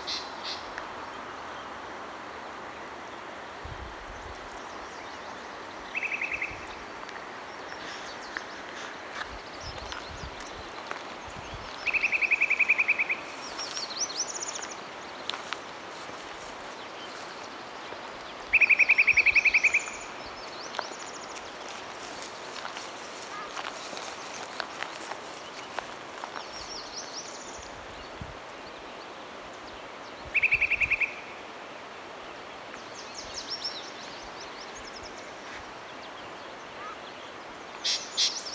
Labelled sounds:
Yellow-breasted Chat (Icteria virens)
- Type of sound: song